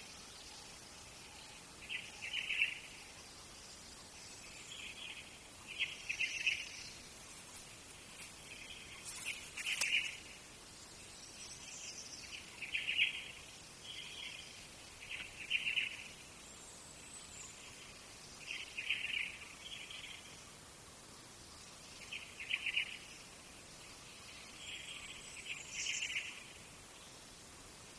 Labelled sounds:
Blyth's Shrike-babbler (Pteruthius aeralatus)